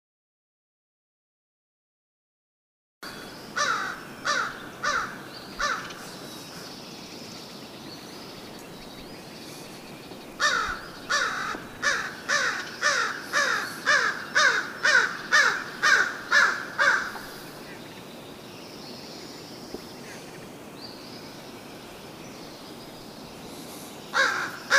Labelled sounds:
American Crow (Corvus brachyrhynchos)
- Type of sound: call
- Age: adult, juvenile
- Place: Jamestown, Chautauqua County, New York, United States
- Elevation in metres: 460
- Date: 2020-06-14 05:30
- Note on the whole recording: Normalized to -3db. High Pass filter at 250hz & Light Noise Reduction Used. Background Species: House Wren